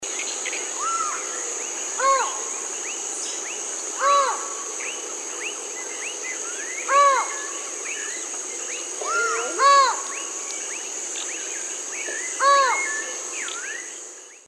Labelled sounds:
Collared Forest Falcon (Micrastur semitorquatus)
- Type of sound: song
- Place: Roraima. Rio Uraricoera. Ferry on RR-319, Brazil
- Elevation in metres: 95
- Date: 2001-07-10 17:55